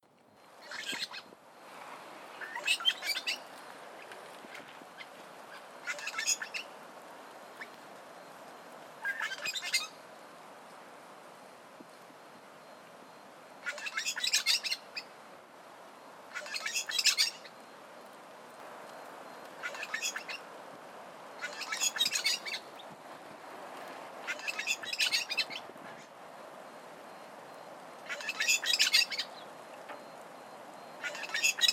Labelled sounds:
Gurney's Sugarbird (Promerops gurneyi)
- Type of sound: call
- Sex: male
- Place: Port St Johns (near The Gates), Transkei District, Eastern Cape, South Africa
- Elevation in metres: 380
- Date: 2019-07-06 11:30
- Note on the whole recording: Male bird heard calling from a Protea roupelliae tree where it was feeding on nectar and guarding the nectar source from other birds in a stand of trees on flat grassland on top of a hillside overlooking a river which flows into the sea in mid winter. Wind noise has been removed